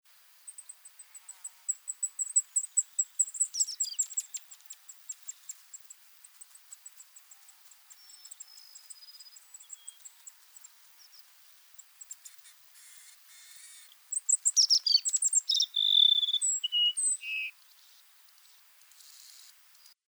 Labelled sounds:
Cassin's Sparrow (Peucaea cassinii)
- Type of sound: call, flight song
- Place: East Turkey Creek outflow, Chiricahua Mountains, Cochise County, Arizona, United States
- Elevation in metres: 1300
- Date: 2010-09-01 08:23
- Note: excerpted from another cut to highlight the vocalization